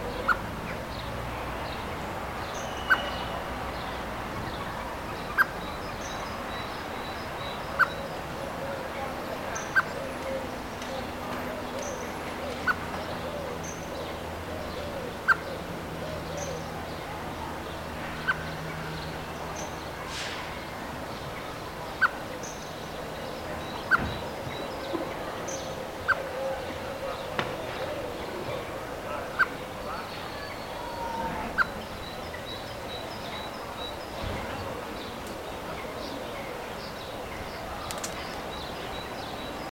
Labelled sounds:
Common Blackbird (Turdus merula)
- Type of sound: alarm call